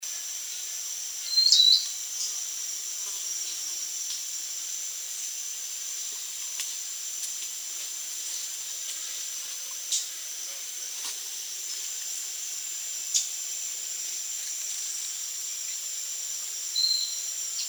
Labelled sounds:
Forest Elaenia (Myiopagis gaimardii)
- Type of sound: call
- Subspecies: gaimardii
- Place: Brazil Cristalino Jungle Lodge, MT, Brazil
- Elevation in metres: 250
- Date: 2003-04-05 07:55